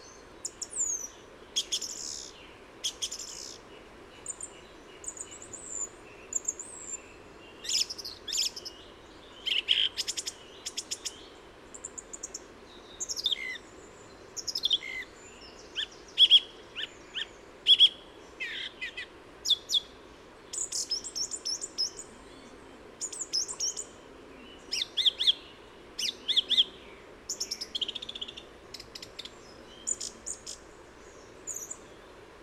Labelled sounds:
Song Thrush (Turdus philomelos)
- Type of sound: Song at dusk